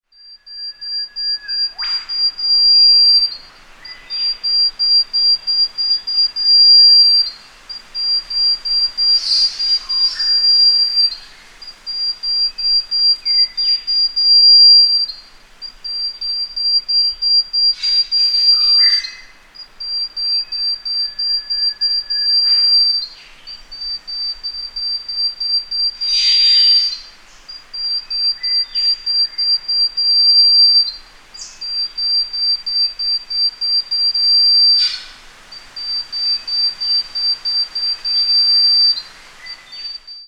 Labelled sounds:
Fernwren (Oreoscopus gutturalis)
- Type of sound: song
- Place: Mt. Lewis, Julatten, Queensland, Australia
- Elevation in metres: 1000
- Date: 2012-10-01 07:00